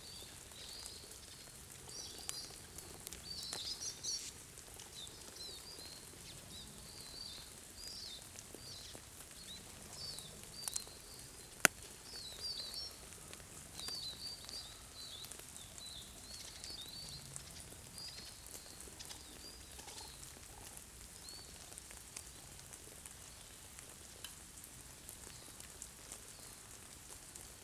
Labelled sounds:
Eurasian Siskin (Spinus spinus)
- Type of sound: flight call